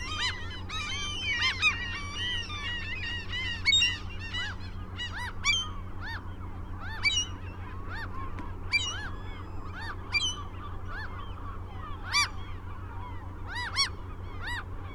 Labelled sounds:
Common Gull (Larus canus)